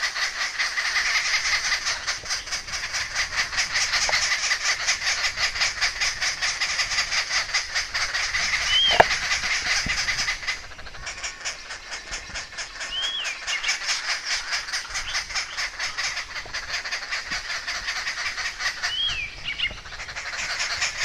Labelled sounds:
Arrow-marked Babbler (Turdoides jardineii)
- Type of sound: call